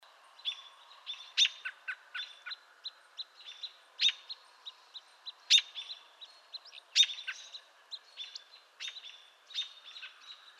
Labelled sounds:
American Robin (Turdus migratorius)
- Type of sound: alarm call
- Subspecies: propinquus
- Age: adult
- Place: Lower Penstemon CG, South Hills, Idaho, United States
- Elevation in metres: 2000
- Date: 2018-06-12 19:03
- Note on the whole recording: upset with the arrival of a Sharp-shinned Hawk